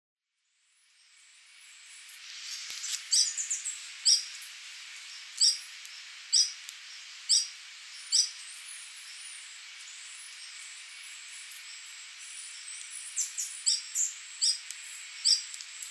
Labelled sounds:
Green Hermit (Phaethornis guy)
- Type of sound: call
- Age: adult
- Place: El Eden del Combeima, Ibagué, Tolima, Colombia
- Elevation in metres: 1600
- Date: 2022-11-19 11:03